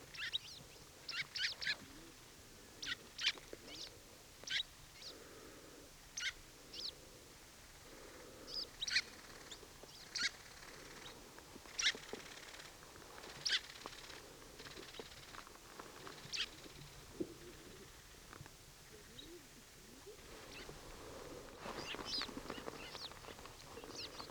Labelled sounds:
Rock Sparrow (Petronia petronia)
- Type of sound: flight call
- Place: Chandmani, Khovd, Mongolia
- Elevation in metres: 3000
- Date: 2022-08-30 14:00